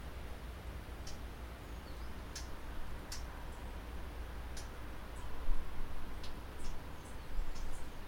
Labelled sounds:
Eurasian Blackcap (Sylvia atricapilla)
- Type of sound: alarm call
- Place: Plévin, Côtes-d'Armor, Bretagne, France
- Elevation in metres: 190
- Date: 2019-08-16 07:00